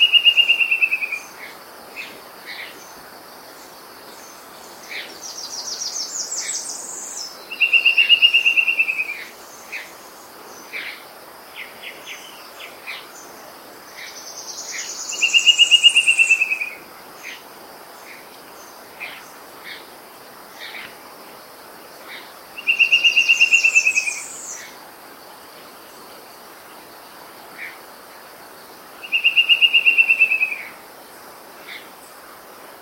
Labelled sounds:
Rufous-backed Antvireo (Dysithamnus xanthopterus)
- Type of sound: song